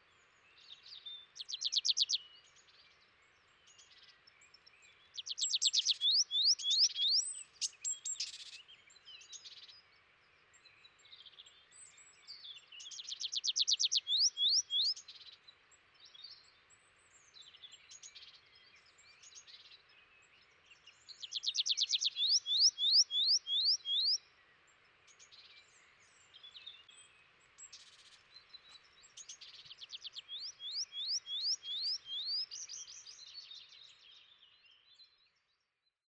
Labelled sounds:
Tree Pipit (Anthus trivialis)
- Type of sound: song